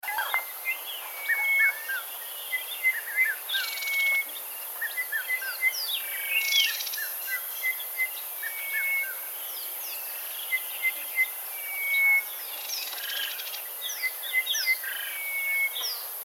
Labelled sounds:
Orange-breasted Bushshrike (Chlorophoneus sulfureopectus)
- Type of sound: song
- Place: Zaagkuildrift road to Kgomo-Kgomo, Gauteng, South Africa
- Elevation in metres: 1000
- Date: 2019-01-08 06:06